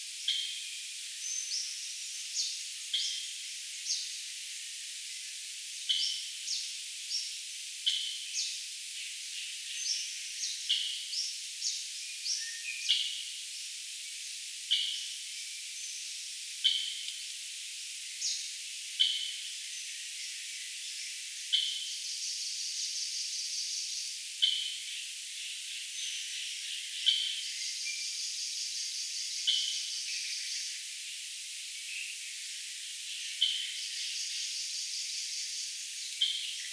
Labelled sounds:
African Goshawk (Accipiter tachiro)
- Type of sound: call
- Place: Dibililo camp, Mafwemiro forest, Mpwapwa, Dodoma Region, Tanzania
- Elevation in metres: 1972
- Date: 2019-06-10 06:36